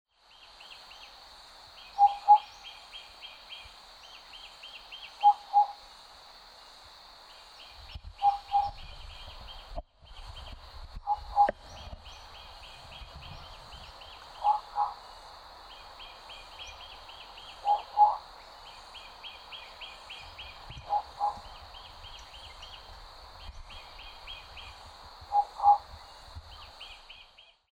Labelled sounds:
Black-fronted Bushshrike (Chlorophoneus nigrifrons)
- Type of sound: call
- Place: Amani Mountain Reserve, Tanga, Tanzania
- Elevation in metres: 1500
- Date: 2011-11-05 15:57